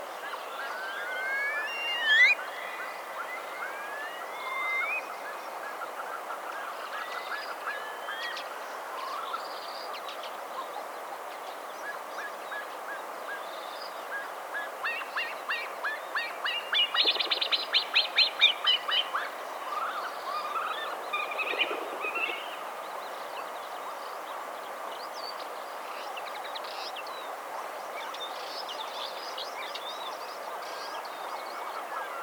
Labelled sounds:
Altai Snowcock (Tetraogallus altaicus)